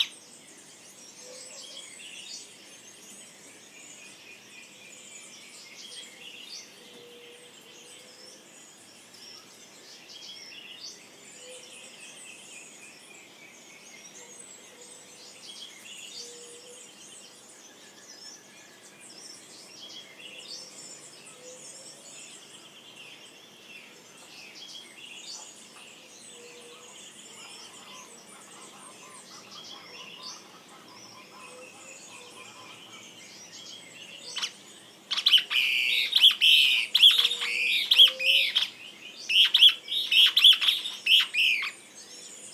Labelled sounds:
Yellow-bellied Elaenia (Elaenia flavogaster)
- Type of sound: call